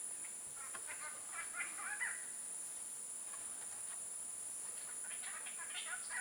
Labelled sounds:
Swamp Palm Bulbul (Thescelocichla leucopleura)
- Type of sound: call, song
- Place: Lobeke National park, Petite Savana, platform, Cameroon
- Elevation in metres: 420
- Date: 2019-03-14 09:30